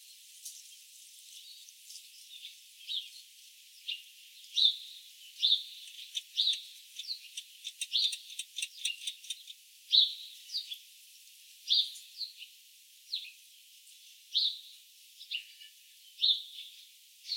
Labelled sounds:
House Sparrow (Passer domesticus)
- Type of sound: call